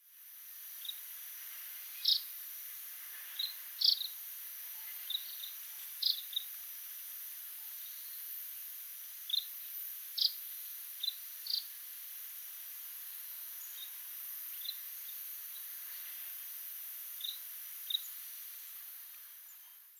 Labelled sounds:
Dusky Crag Martin (Ptyonoprogne concolor)
- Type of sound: call
- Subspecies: sintaungensis
- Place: Pha Keng Ngai, Phou Khoun, Luang Prabang, Laos
- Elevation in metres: 1200
- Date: 2022-10-08 13:00
- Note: A few birds calling while flying in front of breeding site (cliff with several juvs.)